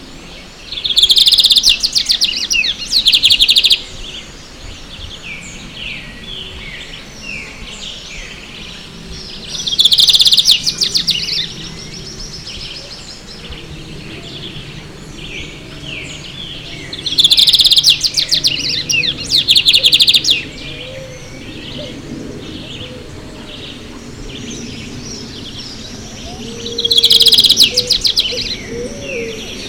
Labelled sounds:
Lined Seedeater (Sporophila lineola)
- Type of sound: song
- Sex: male
- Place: Parque Natural Augusto Rushi, São José dos Campos, SP, Brazil
- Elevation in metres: 750
- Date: 2016-12-27 07:30